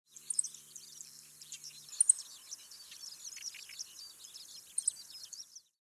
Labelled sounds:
Meadow Bunting (Emberiza cioides)